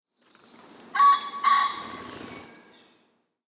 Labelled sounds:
Common Pheasant (Phasianus colchicus)
- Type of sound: song
- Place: Ziarat, Golestan Province, Iran
- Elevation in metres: 1200
- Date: 2022-04-27 09:30